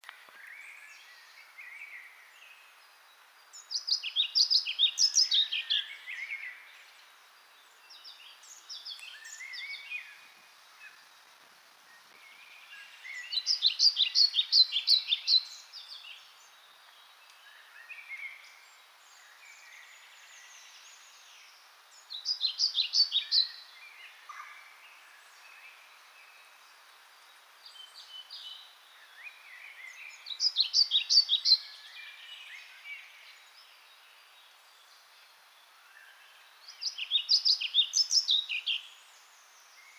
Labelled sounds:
European Pied Flycatcher (Ficedula hypoleuca)
- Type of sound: song
- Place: Berlin, Spandau Forest, Germany
- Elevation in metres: 30
- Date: 2019-05-02 17:02
- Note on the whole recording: Two individuals (presumably a pair) near nesting site in Alnus glutinosa. Near "Kuhlanke"